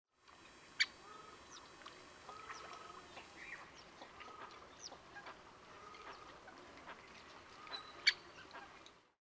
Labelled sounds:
Yellow-crowned Woodpecker (Leiopicus mahrattensis)
- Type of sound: call
- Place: Keoladeo National Park, Bharatpur, Rajasthan, India
- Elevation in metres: 170
- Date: 2019-02-19 11:00